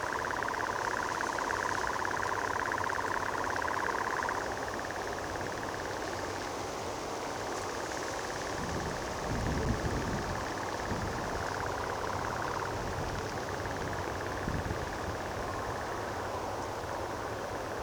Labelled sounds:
European Nightjar (Caprimulgus europaeus)